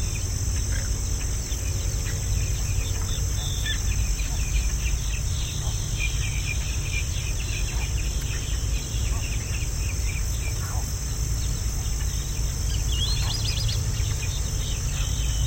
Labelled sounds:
Black-bellied Whistling Duck (Dendrocygna autumnalis)
- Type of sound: call